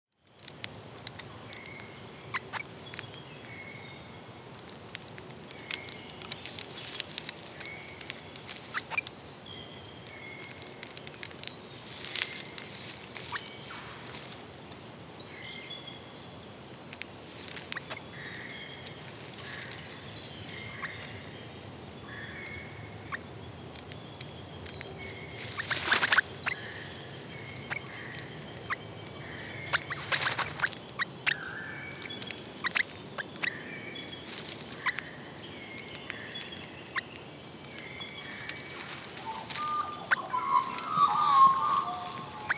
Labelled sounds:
Crimson Rosella (Platycercus elegans)
- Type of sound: call
- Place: Royal National Park (near Lilyvale), New South Wales, Australia
- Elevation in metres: 240
- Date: 2019-08-05 07:30
- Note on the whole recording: Soft calls while feeding